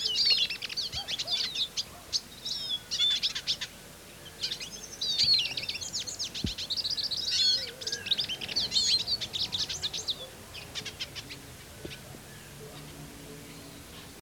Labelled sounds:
Hooded Siskin (Spinus magellanicus)
- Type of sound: song